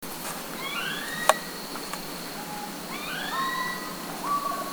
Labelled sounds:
Black-faced Cotinga (Conioptilon mcilhennyi)
- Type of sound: song
- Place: Purus River, Boca do Acre, State of Amazonas, Brazil
- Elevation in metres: 150
- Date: 2016-05-24 06:30
- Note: FCF01661 - Fonoteca Casa da Floresta